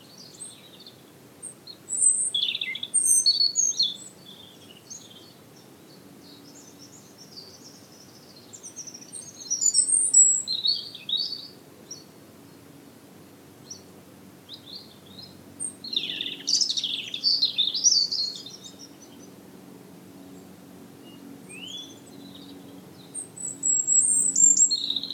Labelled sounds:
European Robin (Erithacus rubecula)